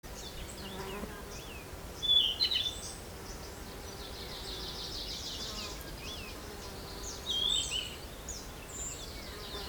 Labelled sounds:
Yellow-rumped Flycatcher (Ficedula zanthopygia)
- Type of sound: call
- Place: Khasanskiy rayon, Primorskiy kray, Russian Federation
- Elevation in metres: 130
- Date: 2016-05-18 10:00